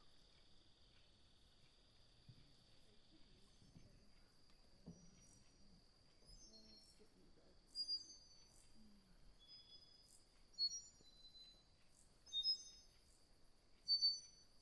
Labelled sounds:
Andean Solitaire (Myadestes ralloides)
- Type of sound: song